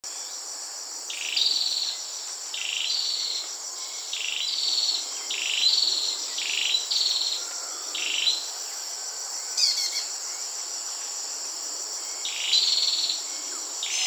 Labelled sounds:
Dark-necked Tailorbird (Orthotomus atrogularis)
- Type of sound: song
- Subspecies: major
- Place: Tioman Island, south of Juara Village, Malaysia
- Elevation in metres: 1
- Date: 2013-09-28 08:12